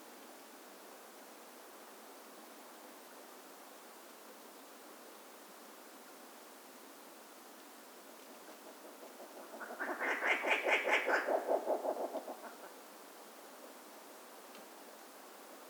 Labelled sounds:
Rufous-legged Owl (Strix rufipes)